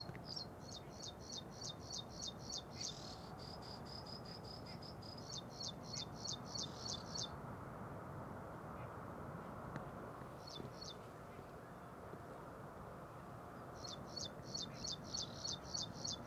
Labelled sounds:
Delicate Prinia (Prinia lepida)
- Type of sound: song
- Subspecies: lepida
- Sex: male
- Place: Al Jubail, Jubail, Eastern Province, Saudi Arabia
- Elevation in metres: 0
- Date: 2021-11-19 07:30